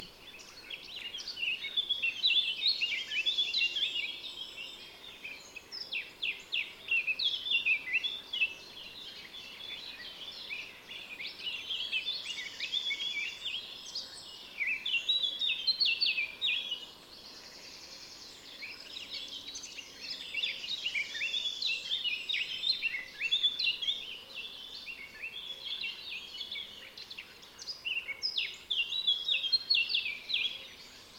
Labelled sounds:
Eurasian Blackcap (Sylvia atricapilla)
- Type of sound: song
- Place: Bernissart, Hainaut, Wallonie, Belgium
- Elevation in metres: 20
- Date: 2020-05-21 06:30